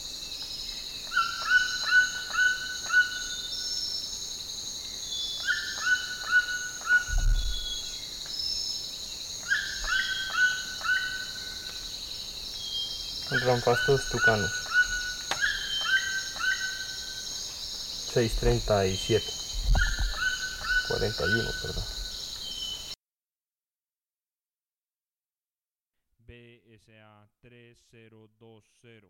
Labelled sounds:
White-throated Toucan (Ramphastos tucanus)
- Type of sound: song